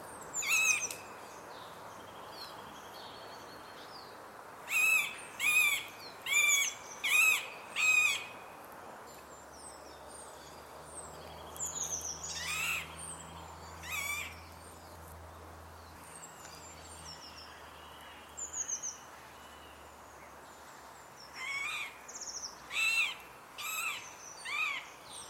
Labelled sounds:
Middle Spotted Woodpecker (Dendrocoptes medius)
- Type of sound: song
- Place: Tartu, Tartu linn, Tartumaa, Estonia
- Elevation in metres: 60
- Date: 2015-03-05 09:00